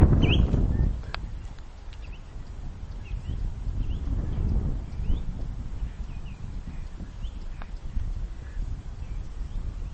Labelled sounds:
Spotted Redshank (Tringa erythropus)
- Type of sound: flight call
- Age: adult
- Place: Gmina Spytkowice (near Spytkowice), Powiat wadowicki, Małopolskie, Poland
- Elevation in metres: 220
- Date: 2021-05-09 12:20
- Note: bird was very close, flew from mud near the reeds